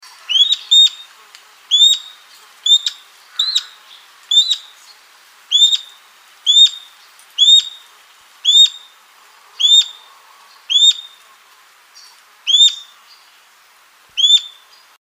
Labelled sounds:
Rufous-tailed Jacamar (Galbula ruficauda)
- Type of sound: call
- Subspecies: ruficauda
- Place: Henri Pittier NP, Aragua, Venezuela
- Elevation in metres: 1100
- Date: 2009-03-04